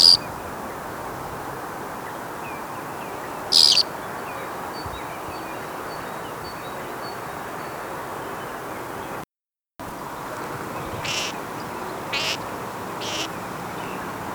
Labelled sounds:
Great Grey Shrike (Lanius excubitor)